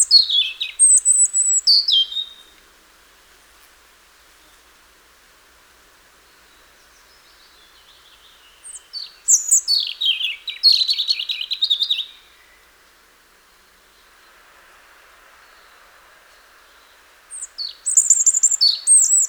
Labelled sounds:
European Robin (Erithacus rubecula)
- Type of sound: song